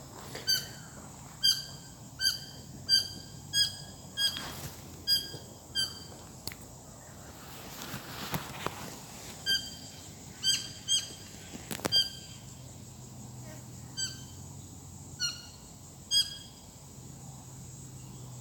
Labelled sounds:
Silver-crowned Friarbird (Philemon argenticeps)
- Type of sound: call
- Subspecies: argenticeps
- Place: Knuckey Lagoon, Litchfield Municipality, Northern Territory, Australia
- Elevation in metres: 30
- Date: 2022-01-22 16:07